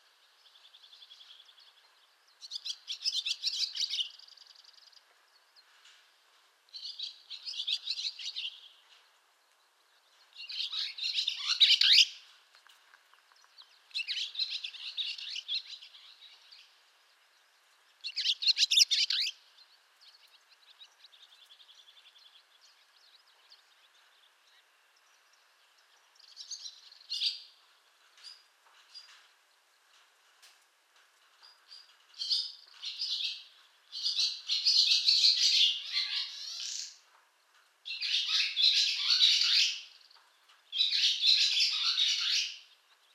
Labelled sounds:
Barn Swallow (Hirundo rustica)
- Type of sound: song